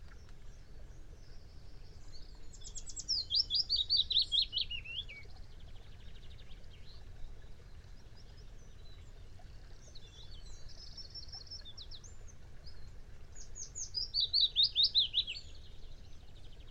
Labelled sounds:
Willow Warbler (Phylloscopus trochilus)
- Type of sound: song